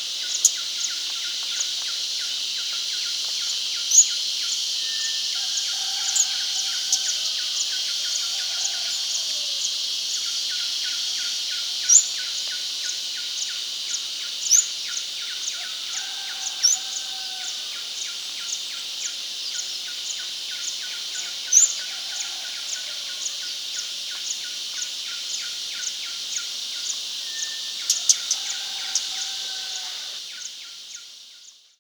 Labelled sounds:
Pygmy Flowerpecker (Dicaeum pygmaeum)
- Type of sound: call